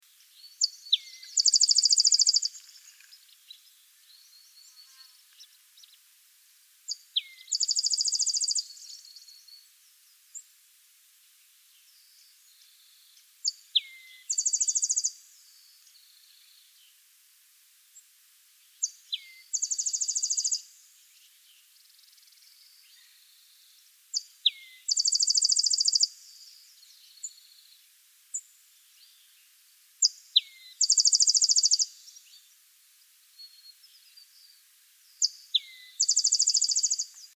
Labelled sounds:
Rufous-winged Sparrow (Peucaea carpalis)
- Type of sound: song
- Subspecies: carpalis
- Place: Silver Creek, Perilla Mountains, Cochise County, Arizona, United States
- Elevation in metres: 1300
- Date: 2020-04-01 09:43